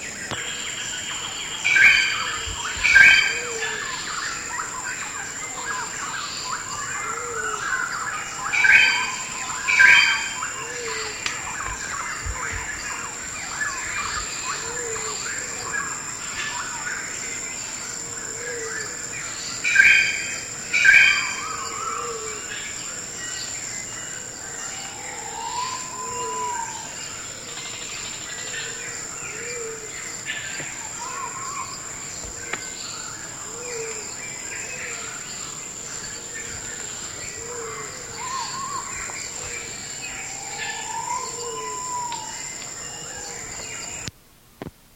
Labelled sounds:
Papuan Pitta (Erythropitta macklotii)
- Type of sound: song